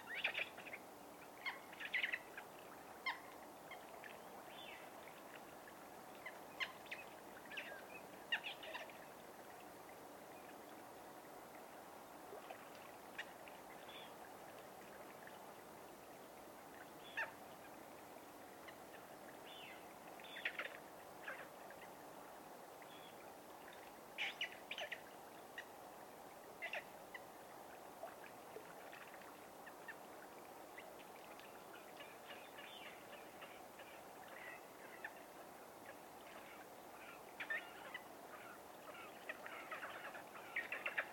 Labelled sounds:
Black-tailed Godwit (Limosa limosa)
- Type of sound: call